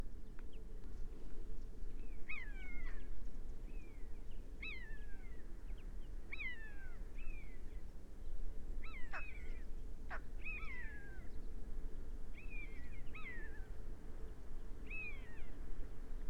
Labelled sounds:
Common Buzzard (Buteo buteo)
- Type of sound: call, flight call
- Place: Ryedale District (near Helperthorpe), North Yorkshire, England, United Kingdom
- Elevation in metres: 90
- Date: 2016-11-27 09:17
- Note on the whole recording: Buzzard calls ... not filtered ... parabolic ... background noise ... two birds present